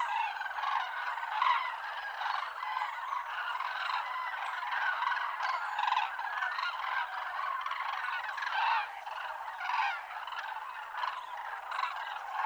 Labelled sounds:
Common Crane (Grus grus)
- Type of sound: call